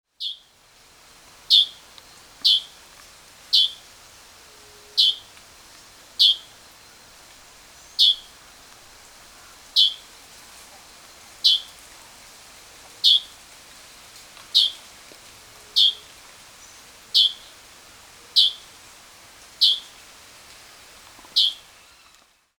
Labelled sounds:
Rose-breasted Chat (Granatellus pelzelni)
- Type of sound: chamado
- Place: PE Caseara, Brazil
- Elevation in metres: 170
- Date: 2019-09-20 08:45